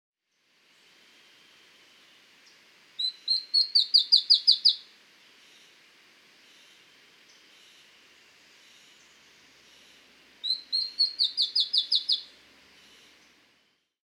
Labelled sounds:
Dull-mantled Antbird (Sipia laemosticta)
- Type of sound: song
- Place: Fortuna forest reserve, Panama
- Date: 2015-03-05 09:00